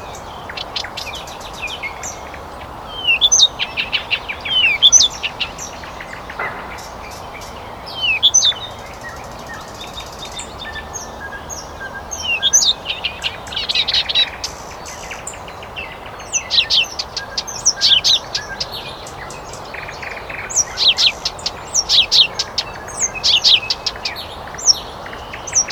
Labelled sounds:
Blyth's Reed Warbler (Acrocephalus dumetorum)
- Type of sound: song